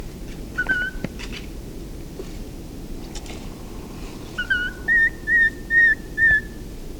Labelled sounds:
Siberian Jay (Perisoreus infaustus)
- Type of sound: song
- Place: Brottkärrstugan, Fulufjällets nationalpark, Älvdalen, Dalarnas län, Sweden
- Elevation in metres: 750
- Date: 2021-03-08 09:16